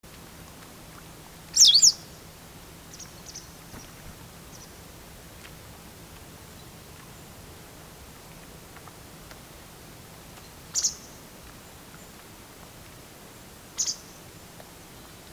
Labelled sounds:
White Wagtail (Motacilla alba)
- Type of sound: call, song
- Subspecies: alba
- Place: Yurinskiy Rayon, Mari El Republic, Russian Federation
- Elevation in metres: 70
- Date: 2019-08-21 10:30